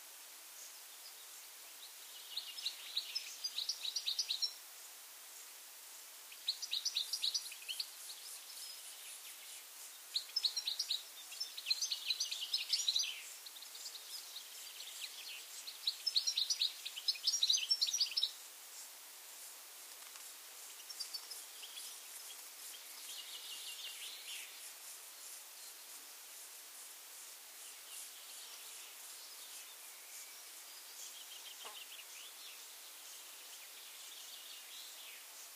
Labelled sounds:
European Goldfinch (Carduelis carduelis)